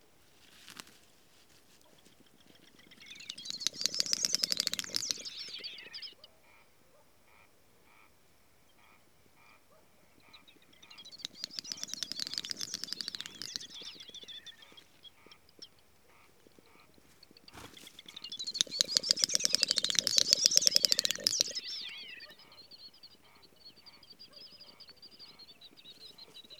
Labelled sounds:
Great Snipe (Gallinago media)